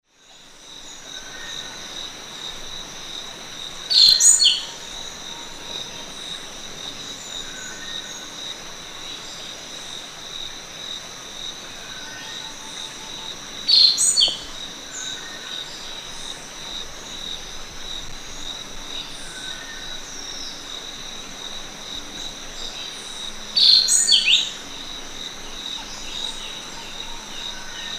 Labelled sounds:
Orange-billed Nightingale-Thrush (Catharus aurantiirostris)
- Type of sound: song
- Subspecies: melpomene
- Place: Los Tarrales, Guatemala
- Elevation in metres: 800
- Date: 2011-02-08 18:00
- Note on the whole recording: Humid broadleaf forest. 2nd growth interspersed with coffee plantations